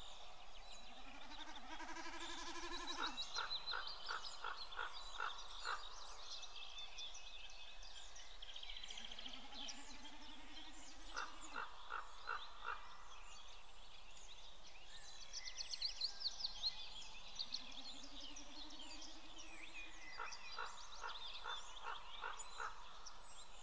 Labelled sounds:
Northern Raven (Corvus corax)